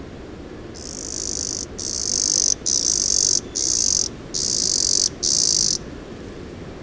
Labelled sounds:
Clay-colored Sparrow (Spizella pallida)
- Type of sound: song
- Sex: male
- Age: adult
- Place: Mont Royal Cemetery, Montréal, Québec, Canada
- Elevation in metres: 160
- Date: 2023-06-27 12:30
- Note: A (slightly) out of range individual that has been present at this location for several days. Rather uncommon in the East here and somewhat rare to show up on the island of Montreal. I believe this individual is the first record at this specific location (Mont Royal Cemetery) in 6 years. Habitat is mostly open graveyard with some trees and bushes sprinkled throughout. The bird sings from either in a tree or the top of tall gravestones (about 3 meters tall?) and has been staying in a very small restricted area of the cemetery despite similar habitat throughout. The bird sang two song types: a 2 buzz song and a multi-buzz song. This recording is the multi buzz version. No filters applied, normalized to -3dB